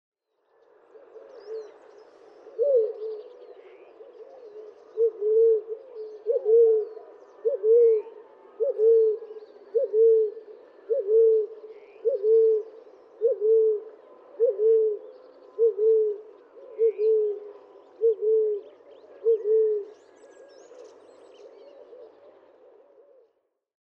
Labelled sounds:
Mourning Collared Dove (Streptopelia decipiens)
- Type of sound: song
- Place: Simbo resort, Lake Langano, Ethiopia
- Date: 2015-12-08 7:00